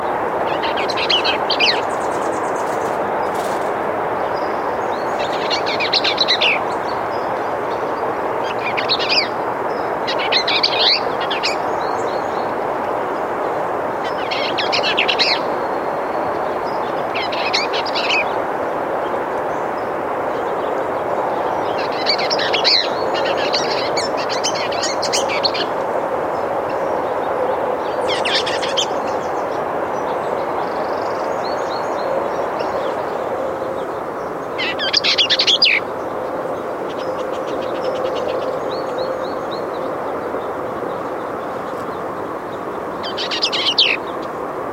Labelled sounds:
Bell's Vireo (Vireo bellii)
- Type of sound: song
- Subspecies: pusillus
- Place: Hahamongna Park, Pasadena, Los Angeles County, California, United States
- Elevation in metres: 320
- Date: 2014-07-24 08:16
- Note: Natural vocalizations in an area with extensive mule fat, non-native eucalyptus, cottonwoods, and other thick and mostly low vegetation. Recorded less than 1 km from a major highway, which is audible in the background. The bird was foraging in a eucalyptus during the recording at a distance of roughy 5 meters. Equipment: Olympus LS-10 with a Telinga 22 inch paraboloid and a Sennheiser ME62 microphone. Modifications to the file: cropped at the beginning and end. Also photographed extensively with a 400 mm lens and a Canon 70D DSLR. Uploaded primarily to document an endangered species in a location where the habitat is threatened with destruction